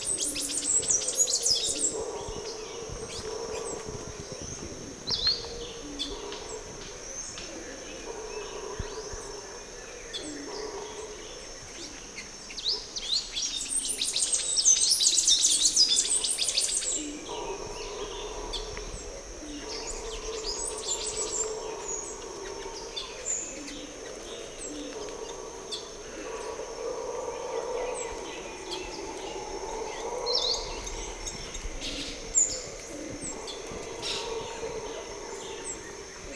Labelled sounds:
Palm Tanager (Thraupis palmarum)
- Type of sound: song